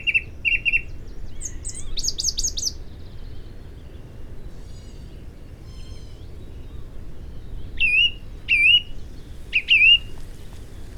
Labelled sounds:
Song Thrush (Turdus philomelos)
- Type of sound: song